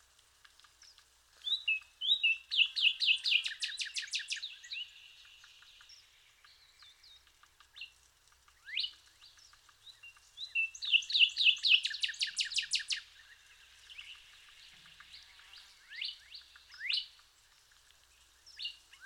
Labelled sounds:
Northern Cardinal (Cardinalis cardinalis)
- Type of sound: song